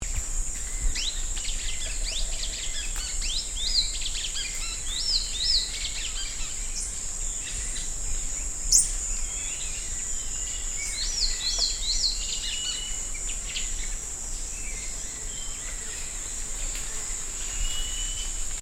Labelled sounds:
Rio Suno Antwren (Myrmotherula sunensis)
- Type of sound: song
- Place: Shiripuno Amazon Lodge, Huaorani reserve, border of Orellana and Pastaza, Ecuador
- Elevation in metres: 210
- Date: 0000-07-25